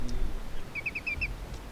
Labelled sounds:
Common Greenshank (Tringa nebularia)
- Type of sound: call
- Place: Minsmere RSPB, Suffolk, United Kingdom
- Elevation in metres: 0
- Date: 2020-08-16 12:10